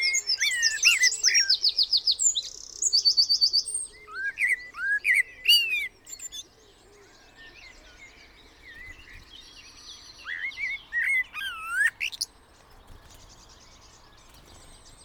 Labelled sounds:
Common Blackbird (Turdus merula)